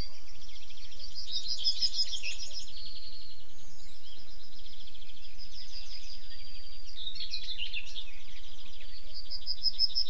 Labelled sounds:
Yellowhammer (Emberiza citrinella)
- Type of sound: song